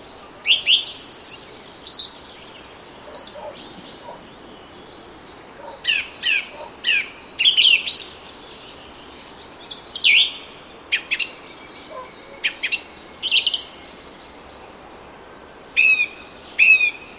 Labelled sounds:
Song Thrush (Turdus philomelos)
- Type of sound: song